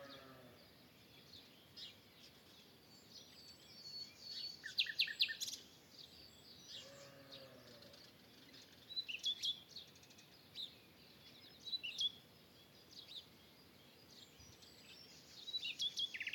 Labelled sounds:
Common Nightingale (Luscinia megarhynchos)
- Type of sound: song